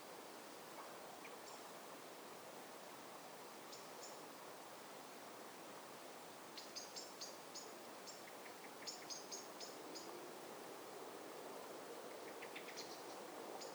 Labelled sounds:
Common Blackbird (Turdus merula)